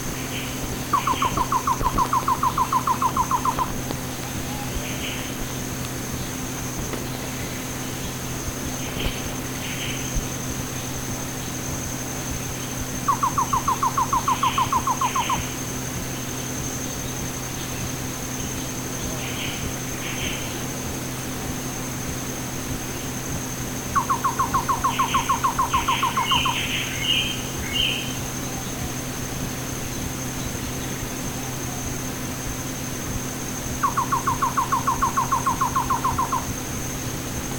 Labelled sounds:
Cocha Antshrike (Thamnophilus praecox)
- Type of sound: song
- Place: La Selva Lodge, Sucumbios/Napo, Ecuador
- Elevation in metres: 230
- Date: 1991-02-12